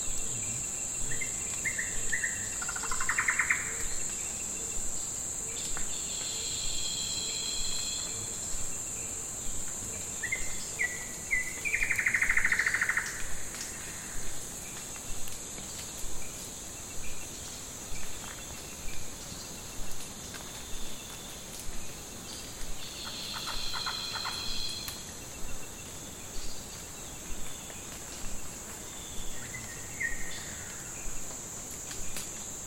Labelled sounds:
Western Nicator (Nicator chloris)
- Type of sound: song